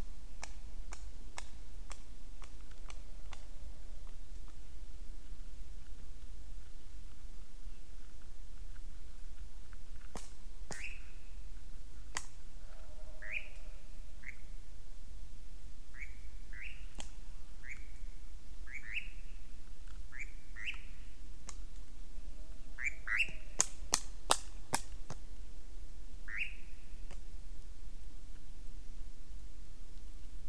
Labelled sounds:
European Nightjar (Caprimulgus europaeus)